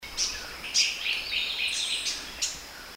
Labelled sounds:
Shelley's Oliveback (Nesocharis shelleyi)
- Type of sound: call
- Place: Mount Cameroon, Cameroon
- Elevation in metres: 1300
- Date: 2012-03-27
- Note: three birds moving in the canopy above us